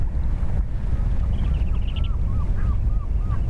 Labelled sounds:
Ruddy Turnstone (Arenaria interpres)
- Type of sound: flight call
- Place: Nummer Een, Nummer Een (near Hoofdplaat), Sluis, Zeeland, Netherlands
- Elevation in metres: 0
- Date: 2023-01-28 10:00